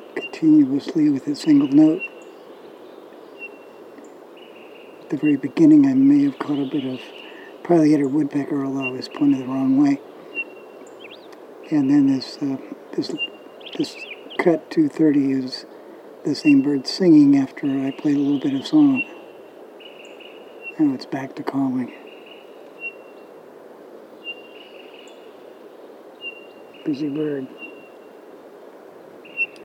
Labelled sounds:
Townsend's Solitaire (Myadestes townsendi)